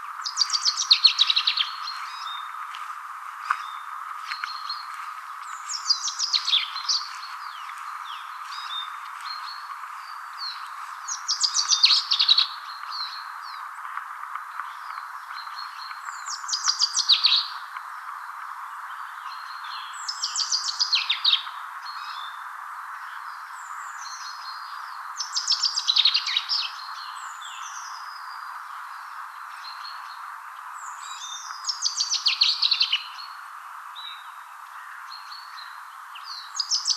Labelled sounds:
Common Chaffinch (Fringilla coelebs)
- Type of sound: song